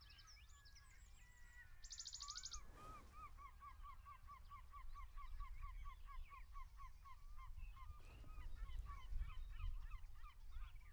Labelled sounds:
Western Bonelli's Warbler (Phylloscopus bonelli)
- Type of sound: song
- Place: Ostvorpommern (near Kröslin), Mecklenburg-Vorpommern, Germany
- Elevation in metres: 10
- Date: 2016-05-21 09:51